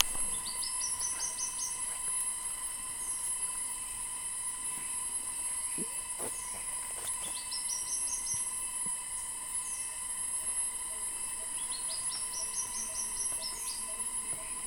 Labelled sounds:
Apo Sunbird (Aethopyga boltoni)
- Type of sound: call
- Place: Lake Holon South Cotabato Mindanao, Philippines
- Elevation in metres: 1350
- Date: 2018-05-14 11:30